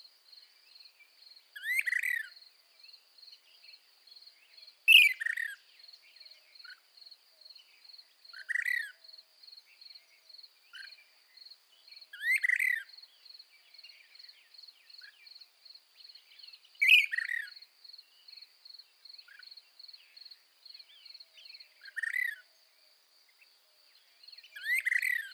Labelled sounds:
Brown-crested Flycatcher (Myiarchus tyrannulus)
- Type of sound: dawn song